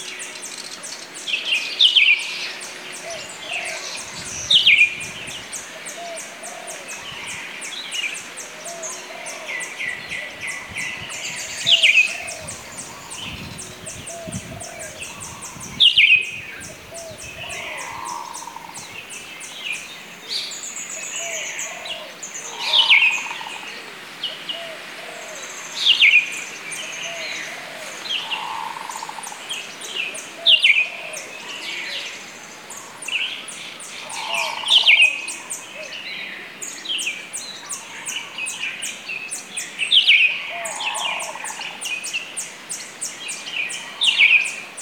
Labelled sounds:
Red Fody (Foudia madagascariensis)